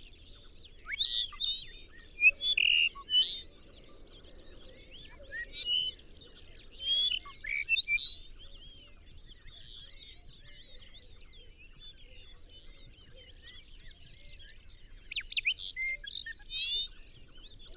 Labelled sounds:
Dupont's Lark (Chersophilus duponti)
- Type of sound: song